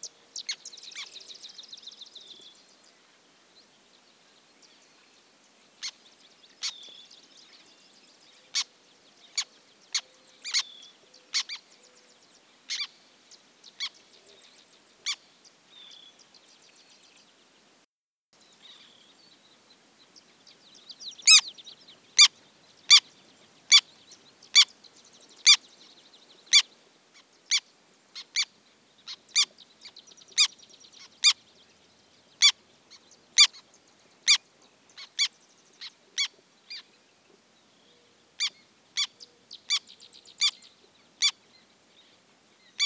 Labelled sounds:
Black Tern (Chlidonias niger)
- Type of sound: alarm call